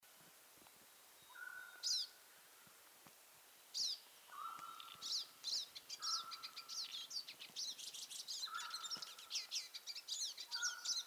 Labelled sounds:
Pine Siskin (Spinus pinus)
- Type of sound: call, song
- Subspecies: macropterus
- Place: La Corona Arriba, Sierra San Pedro Martir, Baja California, Mexico
- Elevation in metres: 2400
- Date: 2006-05-11
- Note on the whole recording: individual No 1, 3rd cut